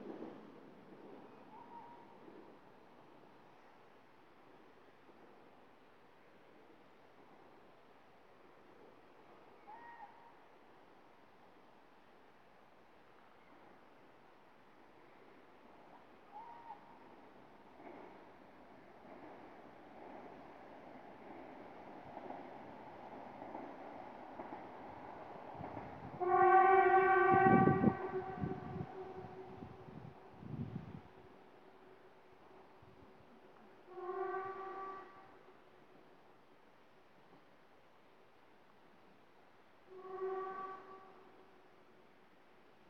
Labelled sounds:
Common Crane (Grus grus)
- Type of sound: call